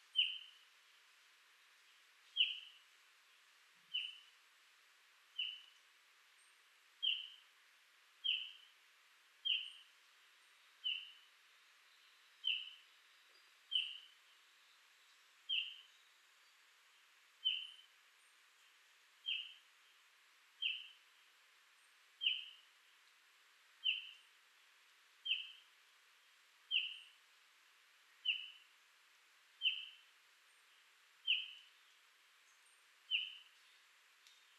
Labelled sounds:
Guatemalan Tyrannulet (Zimmerius vilissimus)
- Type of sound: call